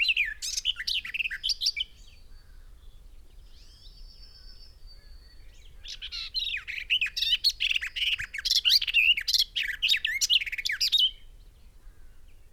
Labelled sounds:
Garden Warbler (Sylvia borin)
- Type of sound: song